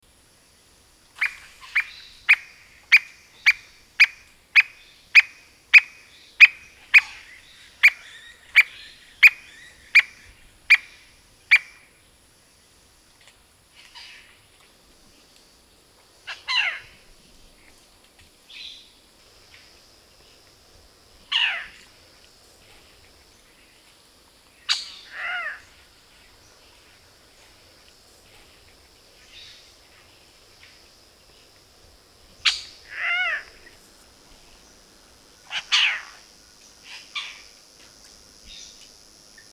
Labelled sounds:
Squirrel Cuckoo (Piaya cayana)
- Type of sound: call, song
- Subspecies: mexicana
- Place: Playa de Oro Road, Colima, Mexico
- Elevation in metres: 90
- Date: 2015-05-28 16:00
- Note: song and several call types in response to playback from a bird perched at mid-level in tall, dense thornscrub